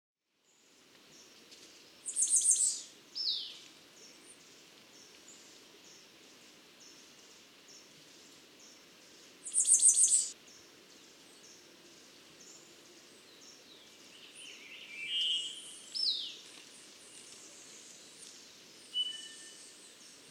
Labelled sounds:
Peg-billed Finch (Acanthidops bairdi)
- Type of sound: song
- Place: Sendero los Quetzales (Cerro Punta side), Panama
- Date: 2015-03-02 8:00